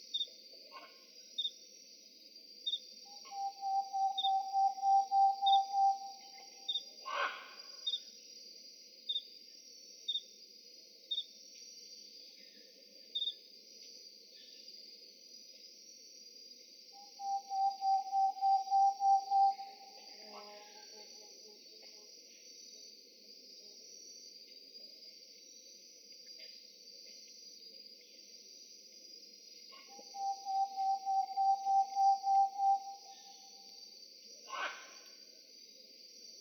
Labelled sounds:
Thrush-like Antpitta (Myrmothera campanisona)
- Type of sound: song